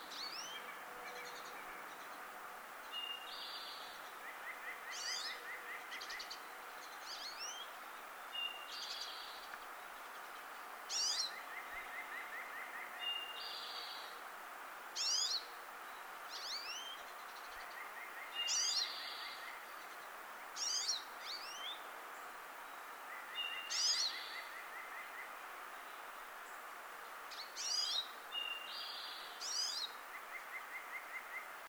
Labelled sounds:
Pine Siskin (Spinus pinus)
- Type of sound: call